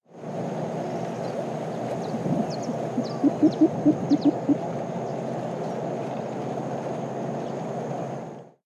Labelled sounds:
Paint-billed Crake (Neocrex erythrops)
- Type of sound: pumping
- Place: Jaén area, Cajamarca, Peru
- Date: 2007-12-26 18:10
- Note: ID certainty 100%. (Archiv. tape 522 side A track 113 seq. A)